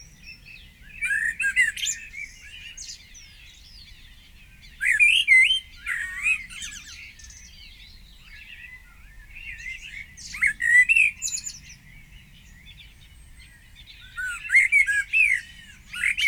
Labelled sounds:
Common Blackbird (Turdus merula)
- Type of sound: song